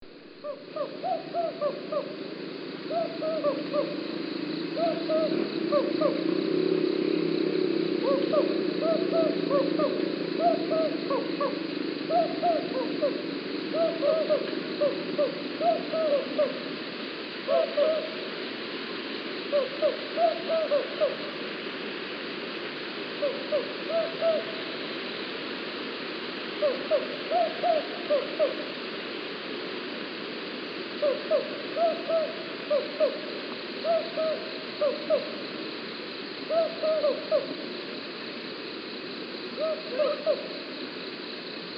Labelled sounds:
Timor Boobook (Ninox fusca)
- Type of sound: call
- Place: Camplong Forest Patch, West Timor, Indonesia
- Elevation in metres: 240
- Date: 2017-06-11 20:00